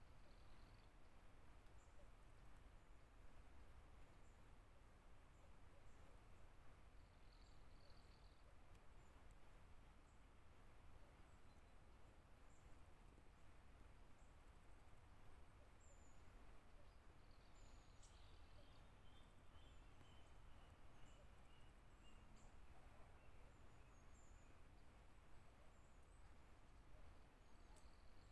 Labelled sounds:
Savi's Warbler (Locustella luscinioides)
- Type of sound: subsong